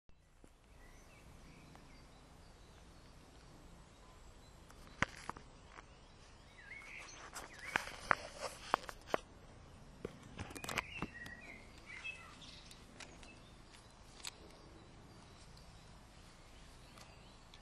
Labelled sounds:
Common Blackbird (Turdus merula)
- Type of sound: song
- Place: Sedlčany, Příbram, Středočeský kraj, Czech Republic
- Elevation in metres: 360
- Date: 2019-03-24 15:01
- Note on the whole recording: The bird was sitting on a tree and singing in a very intensive way. I was watching him from our garden (from about 7 metres)